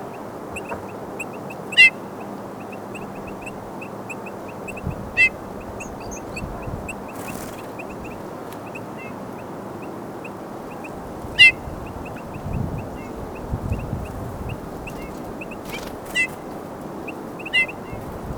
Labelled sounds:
Eurasian Bullfinch (Pyrrhula pyrrhula)
- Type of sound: call